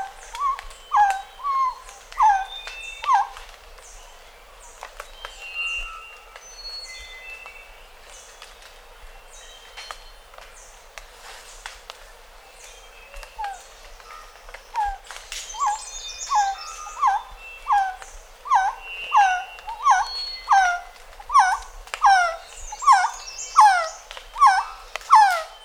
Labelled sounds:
Resplendent Quetzal (Pharomachrus mocinno)
- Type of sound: song